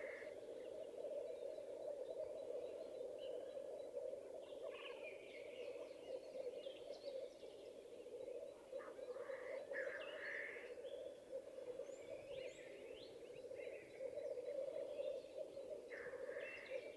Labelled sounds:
Black Grouse (Lyrurus tetrix)
- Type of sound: lekking/play